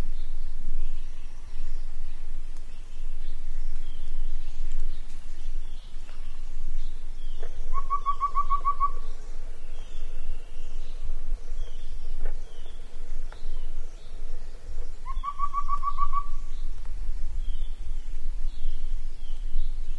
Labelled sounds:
Slender-billed Scimitar Babbler (Pomatorhinus superciliaris)